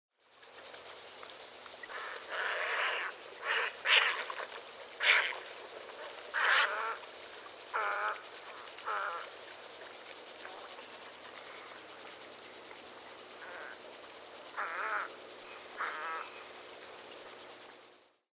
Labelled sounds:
Tricolored Heron (Egretta tricolor)
- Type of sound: call
- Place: Black Point Wildlife Drive, Merritt Island NWR, Florida, United States
- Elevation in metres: 0
- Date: 2014-09-02 08:37
- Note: pair fighting while feeding in marsh